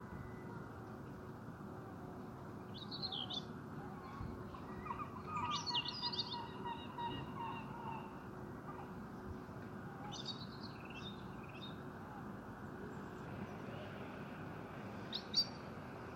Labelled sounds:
Common Blackbird (Turdus merula)
- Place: Stockholm, Stockholm Municipality, Stockholms län, Sweden
- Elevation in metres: 30
- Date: 2024-03-03 10:00